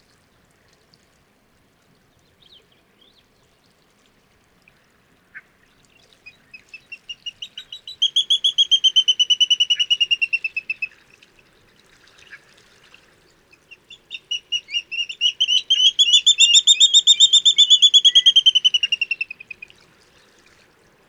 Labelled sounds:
Water Thick-knee (Burhinus vermiculatus)
- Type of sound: call